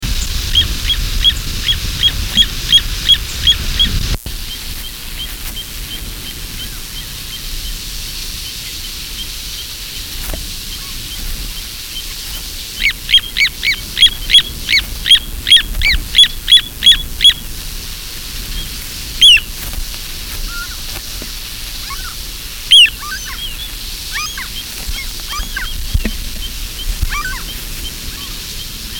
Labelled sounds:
Little Ringed Plover (Charadrius dubius)
- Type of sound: Call
- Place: Ledskär, Uppland, Sweden
- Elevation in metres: 0
- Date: 1991-07-06 09:46